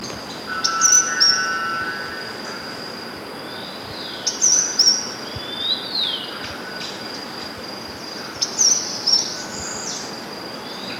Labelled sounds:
White-winged Tanager (Piranga leucoptera)
- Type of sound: song
- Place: Upper escalera, Bolivar 1000 -, Venezuela
- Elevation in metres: 1400
- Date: 2002-08-01 09:30